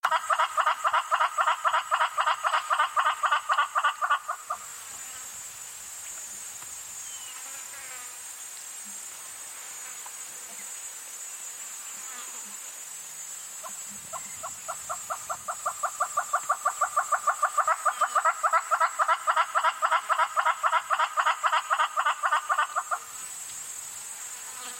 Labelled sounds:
Southern Red-billed Hornbill (Tockus rufirostris)
- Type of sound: call
- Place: Borakalalo, North West, South Africa
- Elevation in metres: 1000
- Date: 2015-09-18 14:30
- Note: Bird seen calling from a tree in a very dry area in early spring